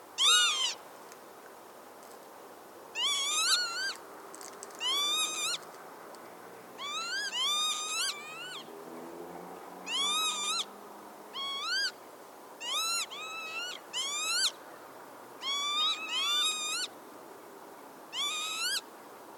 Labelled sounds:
Northern Lapwing (Vanellus vanellus)
- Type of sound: flight call, song
- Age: adult
- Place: Arrondissement de Mons (near Hensies), Hainaut, Wallonia, Belgium
- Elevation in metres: 20
- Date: 2021-06-06 22:45
- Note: Adults calling-singing in flight near the nest. Mixpre 3 + ME66. Not edited